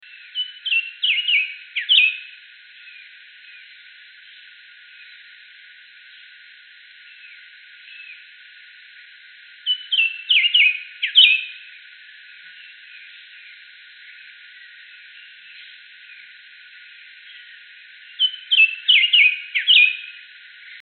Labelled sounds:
Rose-throated Tanager (Piranga roseogularis)
- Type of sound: song
- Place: Vigía Chico Road, Quintana Roo, Mexico
- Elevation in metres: 35
- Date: 2006-05-03 8:15